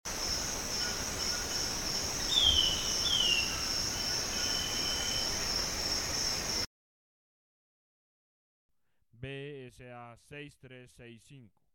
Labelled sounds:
Ringed Antpipit (Corythopis torquatus)
- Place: PNN Chiribiquete, cunaré- Amú, Colombia
- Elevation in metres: 350
- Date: 2001-01-02